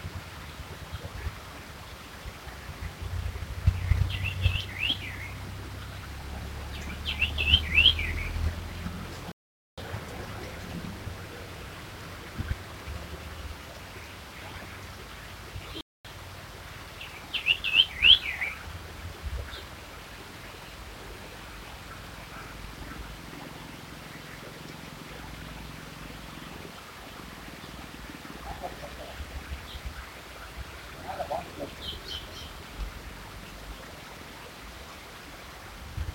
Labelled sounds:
Brown-cheeked Fulvetta (Alcippe poioicephala)
- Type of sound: song